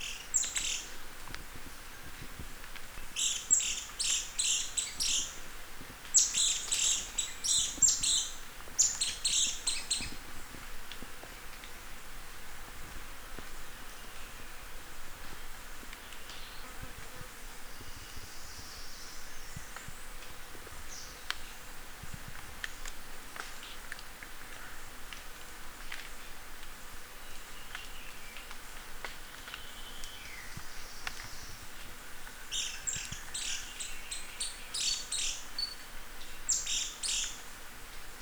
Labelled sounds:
Flavescent Flycatcher (Myiophobus flavicans)
- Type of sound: song